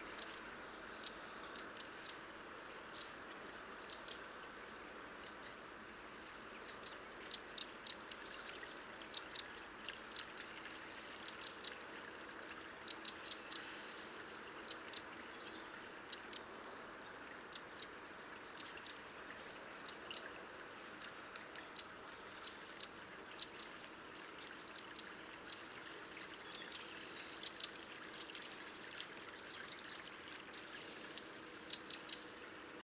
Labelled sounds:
Eurasian Wren (Troglodytes troglodytes)
- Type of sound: call